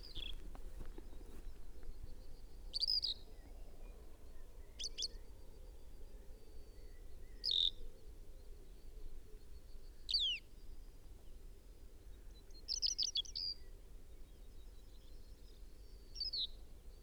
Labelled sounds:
Eurasian Skylark (Alauda arvensis)
- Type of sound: call, song
- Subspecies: arvensis
- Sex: male
- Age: adult
- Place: Ryedale District (near West Lutton), North Yorkshire, England, United Kingdom
- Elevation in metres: 100
- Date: 2022-07-11 06:11
- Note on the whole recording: Skylark song ... trills ... not edited ... background noise ... on a post